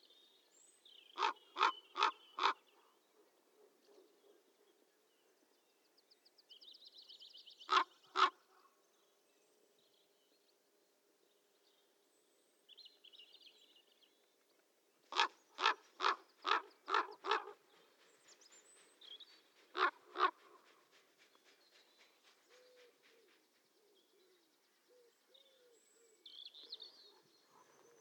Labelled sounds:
Northern Raven (Corvus corax)
- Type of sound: call